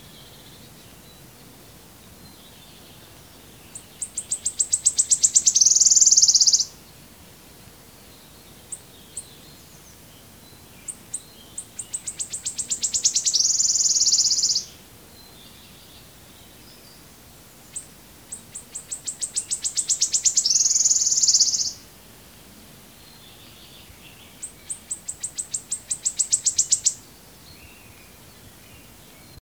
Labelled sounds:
Wood Warbler (Phylloscopus sibilatrix)
- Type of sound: song